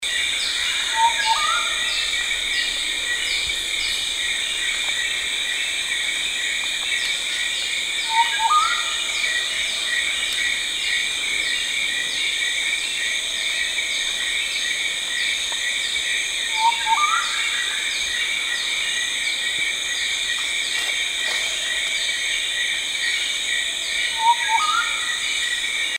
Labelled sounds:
Western Oriole (Oriolus brachyrynchus)
- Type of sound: song
- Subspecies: laetior
- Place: Korup National Park, Cameroon
- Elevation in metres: 100
- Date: 2012-03-30
- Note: singing from high up in the canopy, seen briefly as it moved to a different perch